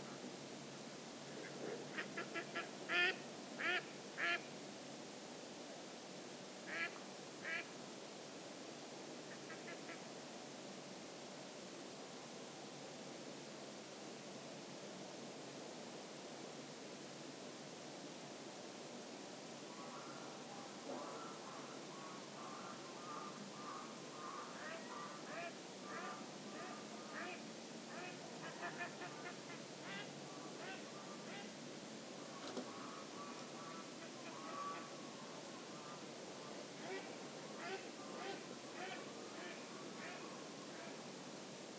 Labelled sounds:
Mallard (Anas platyrhynchos)